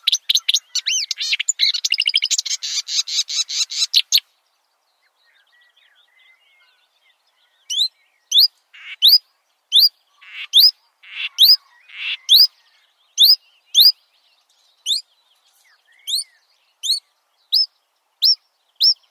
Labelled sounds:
Marsh Warbler (Acrocephalus palustris)
- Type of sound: song